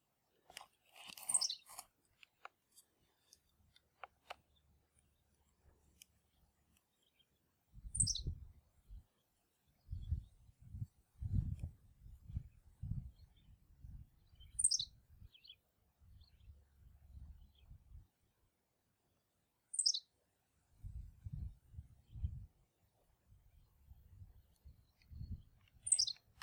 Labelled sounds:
Henslow's Sparrow (Centronyx henslowii)
- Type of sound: song
- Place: State Game Lands 100, German Settlement Grasslands, Centre, Pennsylvania, United States
- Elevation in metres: 550
- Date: 2013-07-13 11:53